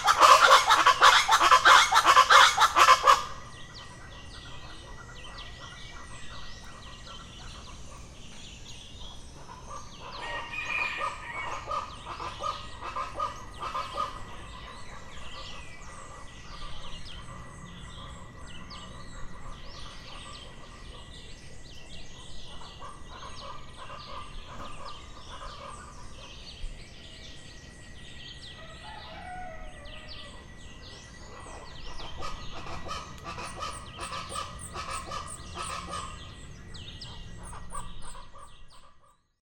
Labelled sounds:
Little Chachalaca (Ortalis motmot)
- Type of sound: song